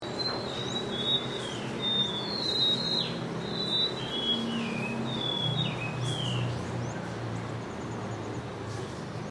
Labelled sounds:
Golden-bellied Gerygone (Gerygone sulphurea)
- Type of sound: song
- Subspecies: rhizophorae
- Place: Mindanao; Zamboanga, Zamboanga City, Philippines
- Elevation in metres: 1
- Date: 2009-12-14
- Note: Previously published on AVoCet as AV10931. Certainty: 100%. ID determined by: not specifically indicated; recordist normally sees birds recorded and indicates if any question. GPS: Google Earth